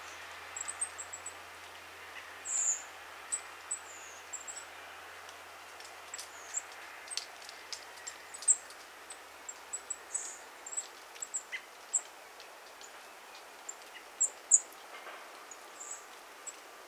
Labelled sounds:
Common Firecrest (Regulus ignicapilla)
- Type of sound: call